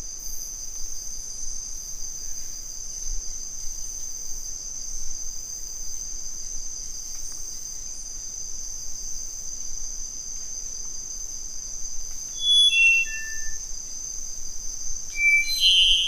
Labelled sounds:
Varied Solitaire (Myadestes coloratus)
- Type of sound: song